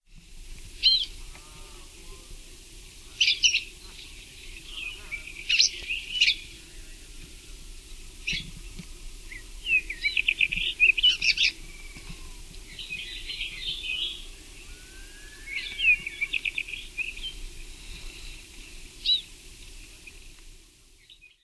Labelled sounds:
Asian Crimson-winged Finch (Rhodopechys sanguineus)
- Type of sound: song
- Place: Demirkazık, Çamardı, Nigde, Turkey
- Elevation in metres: 1600
- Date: 2007-05-23 07:00